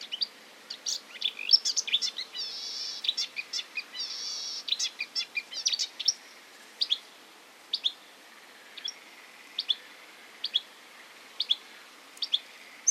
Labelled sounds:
Marsh Warbler (Acrocephalus palustris)
- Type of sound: song